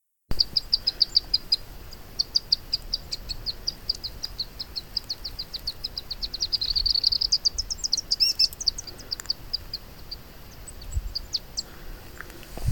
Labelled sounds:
Buff-winged Cinclodes (Cinclodes fuscus)
- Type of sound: call
- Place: Magallanes and Chilean Antarctica, Chile
- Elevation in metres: 30
- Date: 2024-03-09 08:30